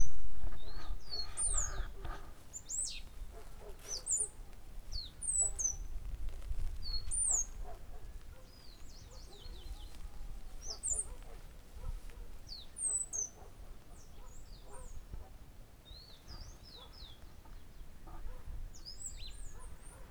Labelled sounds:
Grey-browed Brushfinch (Arremon assimilis)
- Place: Bello, Antioquia, Colombia
- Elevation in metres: 3100
- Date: 2024-02-07 10:30